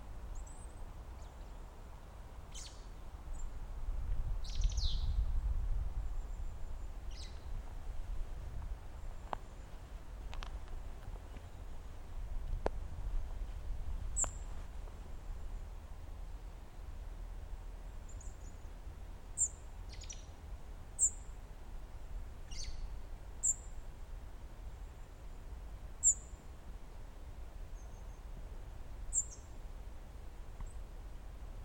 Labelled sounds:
European Robin (Erithacus rubecula)